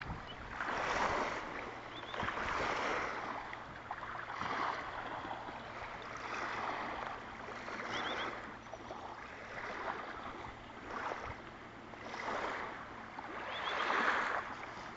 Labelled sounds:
Terek Sandpiper (Xenus cinereus)
- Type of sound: flight call
- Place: Cheboksary, gorod Cheboksary, Chuvashia, Russian Federation
- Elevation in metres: 60
- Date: 2013-08-04 12:00